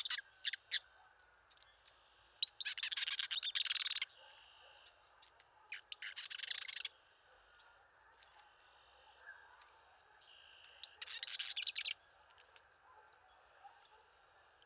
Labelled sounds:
Marsh Wren (Cistothorus palustris)
- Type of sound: song